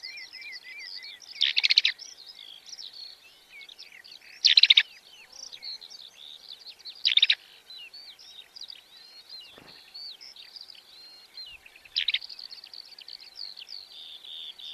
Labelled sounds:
Eurasian Skylark (Alauda arvensis)